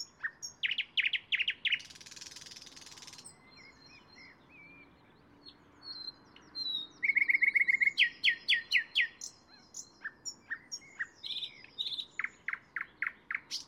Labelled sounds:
Thrush Nightingale (Luscinia luscinia)
- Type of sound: Song